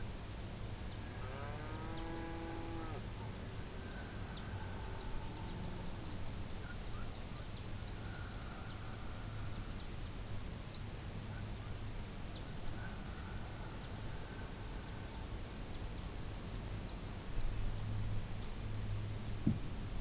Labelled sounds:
Curve-billed Tinamou (Nothoprocta curvirostris)
- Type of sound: song
- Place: Calacali, 1.5Km desde la "Y a Moraspungo, Hacienda grande Amarilla, Ecuador
- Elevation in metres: 3000
- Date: 2022-12-15 07:36